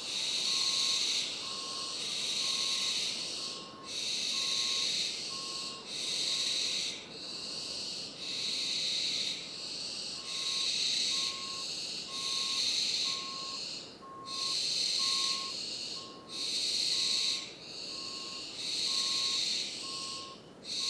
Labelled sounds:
Western Barn Owl (Tyto alba)